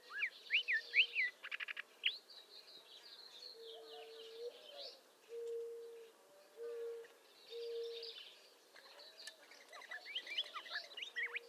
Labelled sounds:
Curve-billed Thrasher (Toxostoma curvirostre)